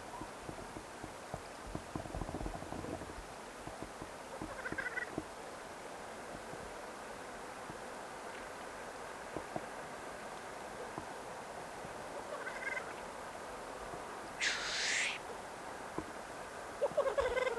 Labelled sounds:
Black Grouse (Lyrurus tetrix)